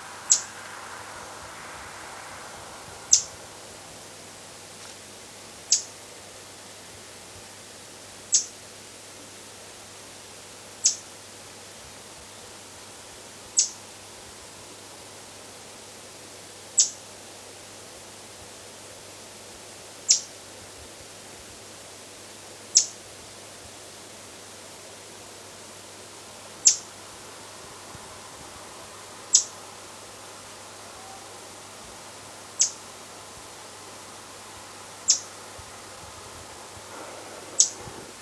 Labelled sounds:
Pygmy Cupwing (Pnoepyga pusilla)
- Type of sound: call